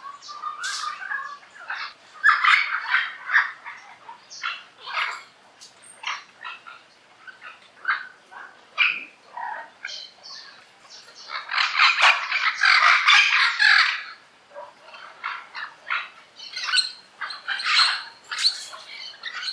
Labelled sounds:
Orange-winged Amazon (Amazona amazonica)
- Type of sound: song